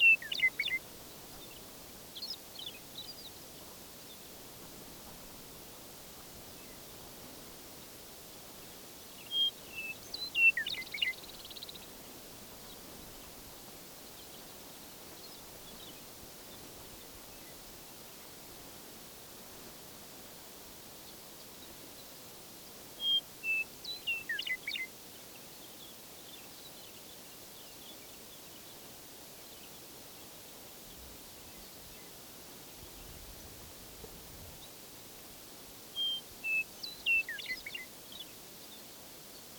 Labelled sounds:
Western Meadowlark (Sturnella neglecta)